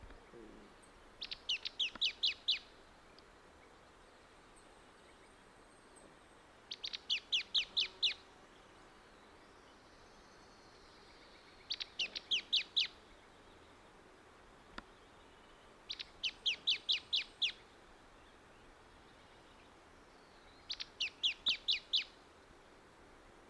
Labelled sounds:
White-throated Tyrannulet (Mecocerculus leucophrys)
- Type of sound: dawn song
- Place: Corani Aqueduct Road, Cochabamba, Bolivia
- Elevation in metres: 2600
- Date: 2021-04-08 06:34